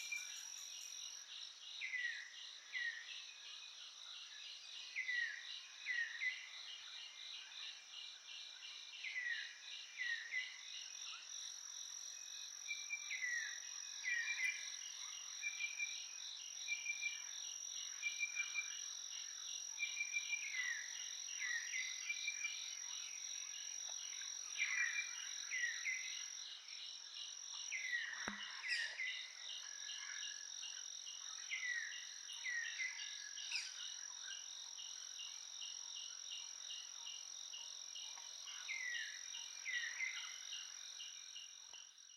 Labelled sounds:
African Emerald Cuckoo (Chrysococcyx cupreus)
- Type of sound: song